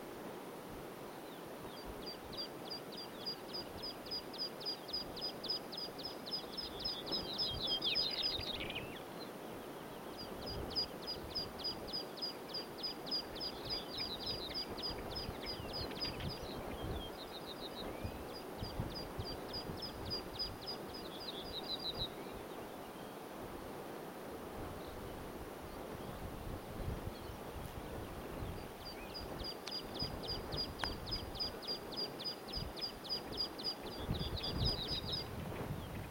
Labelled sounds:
Water Pipit (Anthus spinoletta)
- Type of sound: song
- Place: La Salle-les-Alpes, Hautes-Alpes, Provence-Alpes-Côte d'Azur, France
- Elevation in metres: 2300
- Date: 2019-06-26 08:30